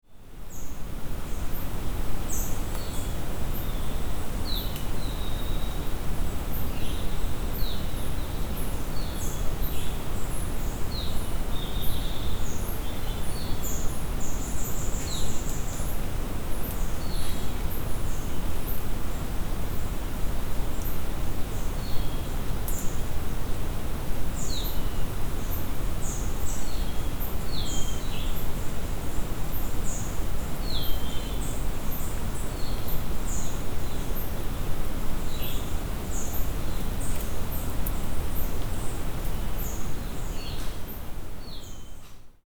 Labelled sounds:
Rusty-winged Barbtail (Premnornis guttuliger)
- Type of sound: flight call, song
- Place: Reserva Natural La Riviera, Palestina, Huila, Colombia
- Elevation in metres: 2100
- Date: 2022-02-07 09:30